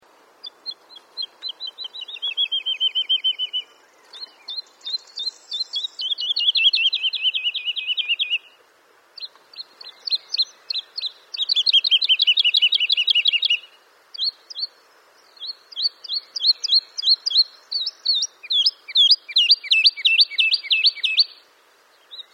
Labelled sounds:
Woodlark (Lullula arborea)
- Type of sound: song
- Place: Les Coromines, Anoia, Catalunya, Spain
- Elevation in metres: 650
- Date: 2014-05-06 14:13
- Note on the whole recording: perched on a tree